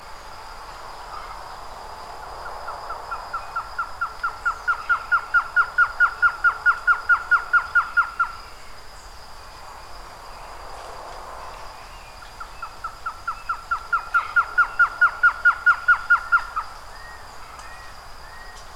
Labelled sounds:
Blue-crowned Trogon (Trogon curucui)